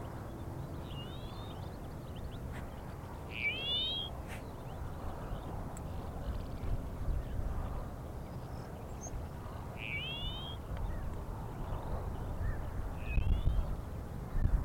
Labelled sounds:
Dupont's Lark (Chersophilus duponti)
- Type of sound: song
- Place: Timoneda d'Alfés, Segrià, Catalunya, Spain
- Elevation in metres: 190
- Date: 2020-03-07 08:30